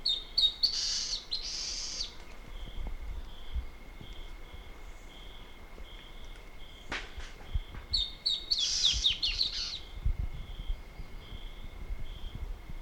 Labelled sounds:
Streak-headed Antbird (Drymophila striaticeps)
- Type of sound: song